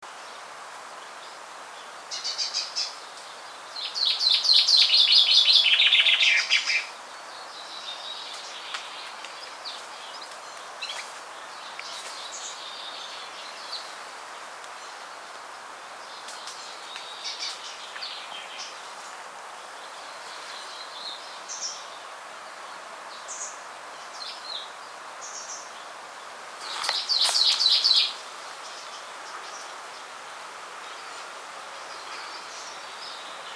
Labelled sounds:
Common Chaffinch (Fringilla coelebs)
- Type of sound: call, song
- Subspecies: moreletti
- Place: Corvo, Azores, Portugal
- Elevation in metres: 280
- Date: 2017-10-20 10:00